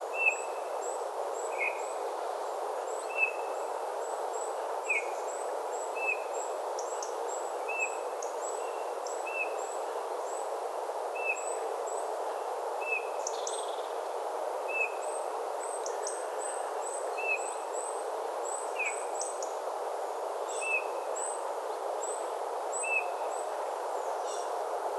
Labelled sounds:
Eurasian Bullfinch (Pyrrhula pyrrhula)
- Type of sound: call
- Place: Siebentischwald, Augsburg, Bavarian Swabia, Bavaria, Germany
- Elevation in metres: 500
- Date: 2014-08-25 08:00